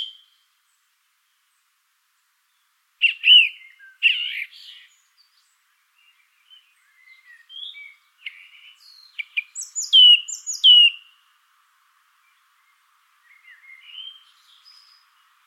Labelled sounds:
Song Thrush (Turdus philomelos)
- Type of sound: song